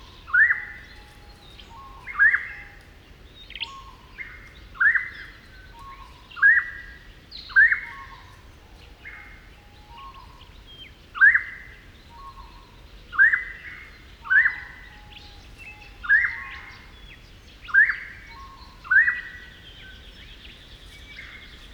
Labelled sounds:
Little Friarbird (Philemon citreogularis)
- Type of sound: call